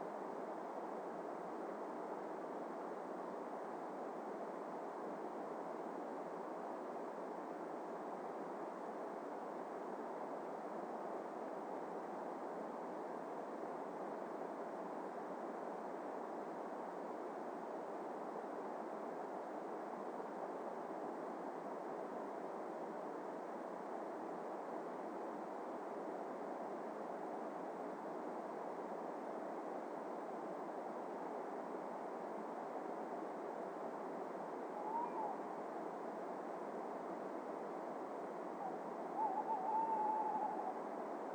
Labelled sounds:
Tawny Owl (Strix aluco)
- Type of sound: call